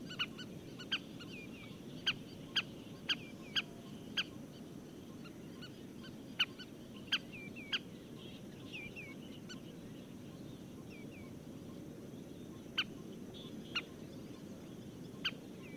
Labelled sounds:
Collared Pratincole (Glareola pratincola)
- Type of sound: call
- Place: Assouindé, Sud-Comoé, Ivory Coast
- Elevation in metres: 10
- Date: 2016-02-14 08:00
- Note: Two birds calling from the ground. Probably alarm calls